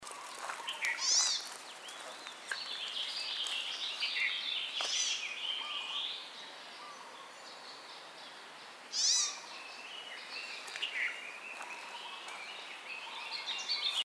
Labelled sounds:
Oahu Amakihi (Chlorodrepanis flava)
- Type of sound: call
- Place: St. Louis Heights above Diamond Head, Oahu, HA, United States
- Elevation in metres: 300
- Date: 2014-04-05 10:00
- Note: Natural calls from a bird foraging on trunk of Norfolk Island Pine in exotic forest on ridgetop